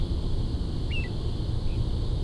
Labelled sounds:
Rose-breasted Grosbeak (Pheucticus ludovicianus)
- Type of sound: nocturnal flight call
- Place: Elkins Park, PA, United States
- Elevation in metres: 60
- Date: 2023-09-22 01:56